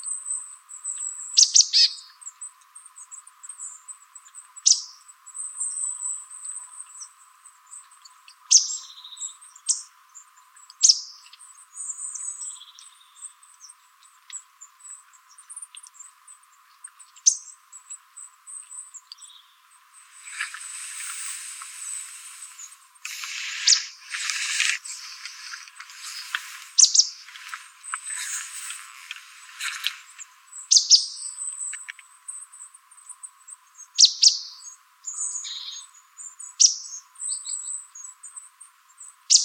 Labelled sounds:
Marsh Tit (Poecile palustris)
- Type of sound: alarm call